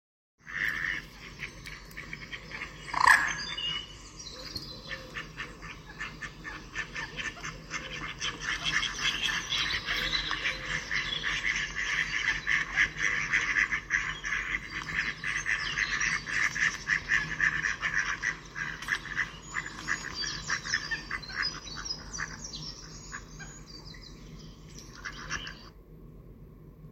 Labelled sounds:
Mallard (Anas platyrhynchos)
- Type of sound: call
- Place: Great Britain (near Cambridge), Cambridgeshire, England, United Kingdom
- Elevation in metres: 10
- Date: 2020-04-12 06:30
- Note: Two mallards (one bibbed) head-butt each other in a pond in the park